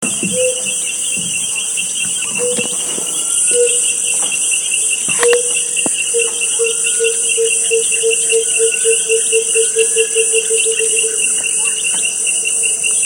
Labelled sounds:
Blue-headed Wood Dove (Turtur brehmeri)
- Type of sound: song
- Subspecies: infelix
- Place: Kakum National Park, Ghana
- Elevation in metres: 170
- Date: 2013-02-22